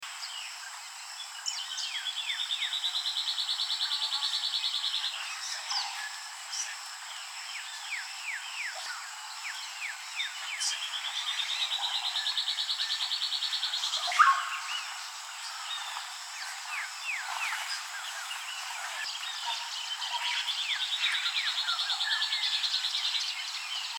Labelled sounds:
Silvered Antbird (Sclateria naevia)
- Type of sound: song
- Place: South of Atalaya along road '5S', Junín, Peru
- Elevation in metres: 240
- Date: 2013-09-28 08:21